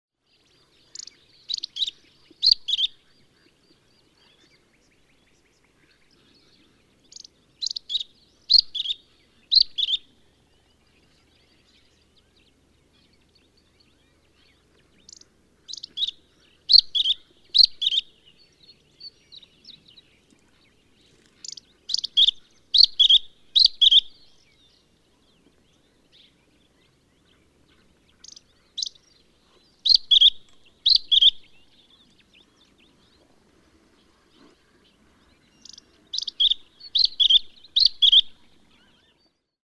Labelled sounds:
Long-billed Crombec (Sylvietta rufescens)
- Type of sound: song
- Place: Karoopoort, R355, Western Cape, South Africa
- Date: 2017-09-18 07:00